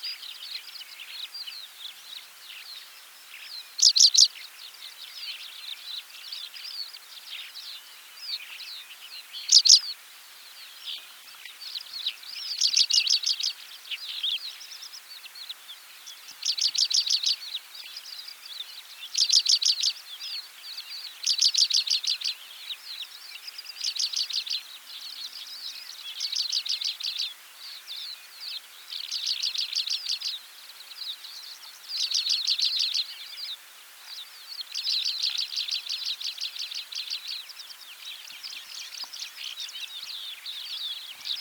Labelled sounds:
African Pipit (Anthus cinnamomeus)
- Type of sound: song